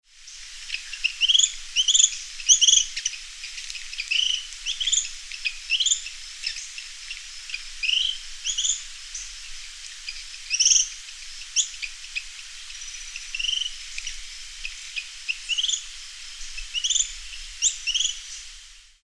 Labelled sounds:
Eared Pygmy Tyrant (Myiornis auricularis)
- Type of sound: call
- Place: Yacutinga Lodge, Andresito, Misiones, Argentina
- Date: 2005-08-14